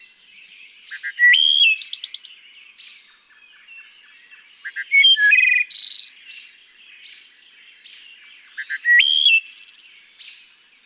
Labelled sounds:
Wood Thrush (Hylocichla mustelina)
- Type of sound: dawn song